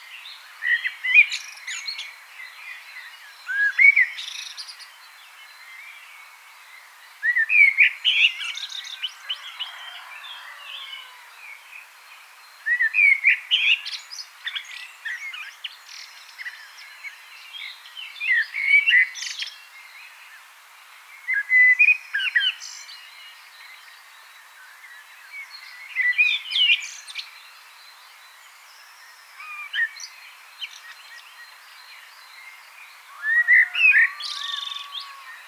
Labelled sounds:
Common Blackbird (Turdus merula)
- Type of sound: song
- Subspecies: aterrimus
- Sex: male
- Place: Ananuri, Zotikiantkari, Mtskheta-Mtianeti, Georgia
- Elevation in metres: 850
- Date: 2019-06-01 05:30